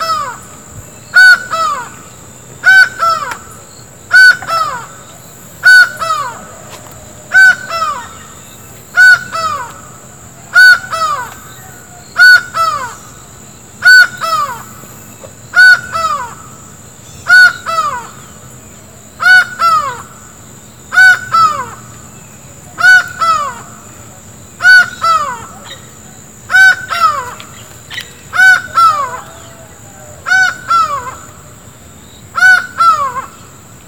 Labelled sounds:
Laughing Falcon (Herpetotheres cachinnans)
- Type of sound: song